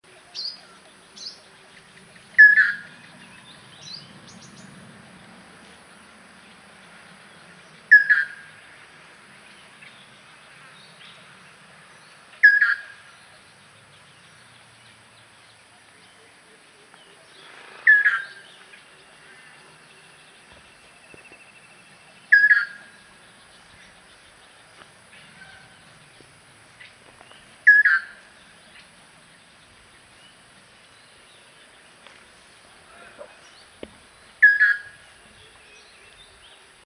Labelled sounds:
Greater Racket-tailed Drongo (Dicrurus paradiseus)
- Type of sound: call
- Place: Sa Khu, Amphoe Thalang, Chang Wat Phuket, Thailand
- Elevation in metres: 10
- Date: 2019-03-04 08:53